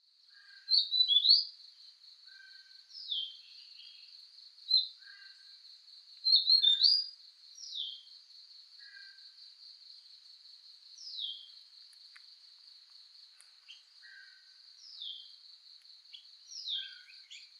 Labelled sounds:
Grey-headed Canary-flycatcher (Culicicapa ceylonensis)
- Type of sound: call
- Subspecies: calochrysea
- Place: Phou Phanang near Ban Boua, Naxaithong, Vientiane Prefecture, Laos
- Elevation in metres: 300
- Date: 2023-11-03 08:00